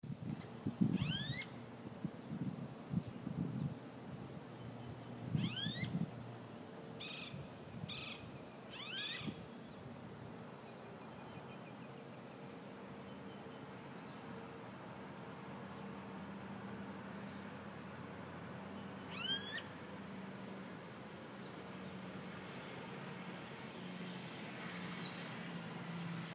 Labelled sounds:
Smooth-billed Ani (Crotophaga ani)
- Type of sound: alarm call
- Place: Canal Point, Grand Cayman, United Kingdom
- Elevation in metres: 0
- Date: 2017-04-25 07:00
- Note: Small flock of smooth-billed ani alarm calling from a grassland, some birds standing sentry as the others feed in long sward. Melanerpes superciliaris (0:06-0:09)